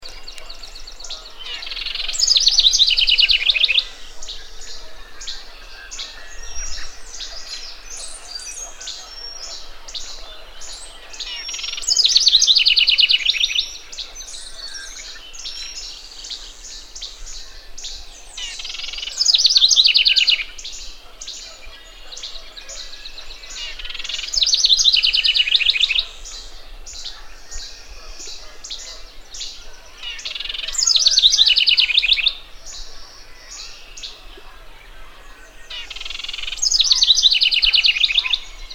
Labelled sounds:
House Wren (Troglodytes aedon)
- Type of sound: song
- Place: 3 km south of Fishing Lake, SK, Canada
- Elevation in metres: 3
- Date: 2013-05-21 06:29